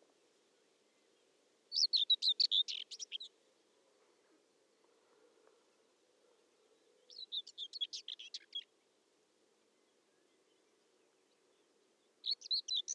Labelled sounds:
Common Whitethroat (Curruca communis)